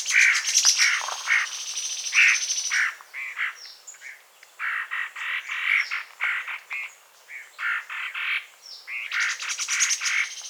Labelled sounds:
Streak-throated Barwing (Actinodura waldeni)
- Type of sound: call